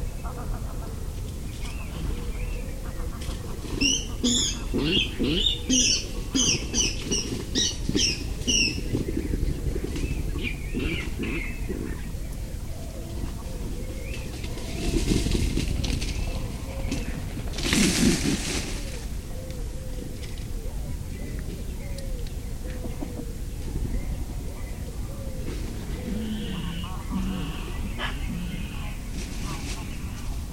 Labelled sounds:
Water Rail (Rallus aquaticus)
- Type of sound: call